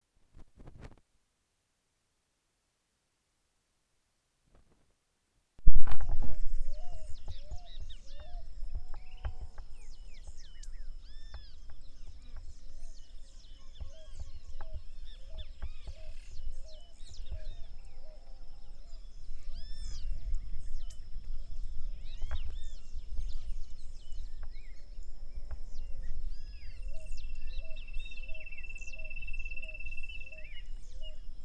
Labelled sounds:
Spotted Nothura (Nothura maculosa)
- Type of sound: song
- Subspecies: chacoensis
- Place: Departamento de Boquerón, Paraguay
- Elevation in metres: 150
- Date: 2017-03-27 12:00
- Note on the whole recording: Song at 26 seconds and 74 seconds with scattered flute-like notes